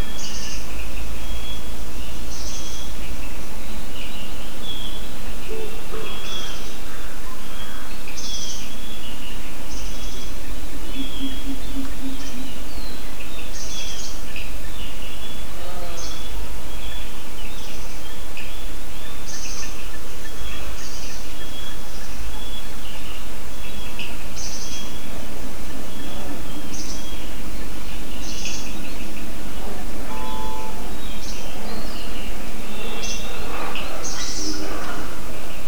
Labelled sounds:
Black-and-orange Flycatcher (Ficedula nigrorufa)
- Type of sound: call